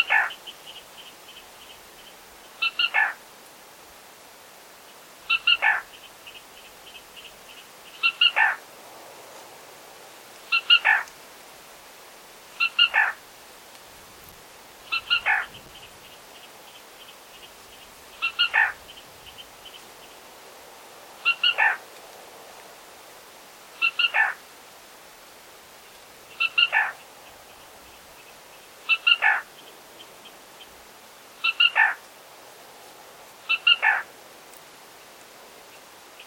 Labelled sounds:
Black Rail (Laterallus jamaicensis)
- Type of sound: song